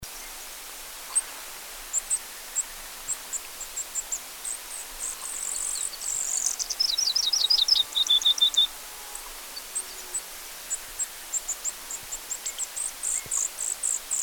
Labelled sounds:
Brewer's Sparrow (Spizella breweri)
- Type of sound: song
- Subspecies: breweri
- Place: Kelso Dunes, San Bernardino County, California, United States
- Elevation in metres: 750
- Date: 1999-04-25 09:48